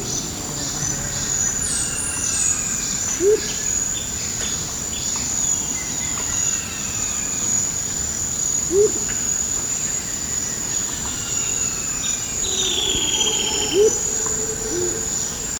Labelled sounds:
Streak-headed Woodcreeper (Lepidocolaptes souleyetii)
- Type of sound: song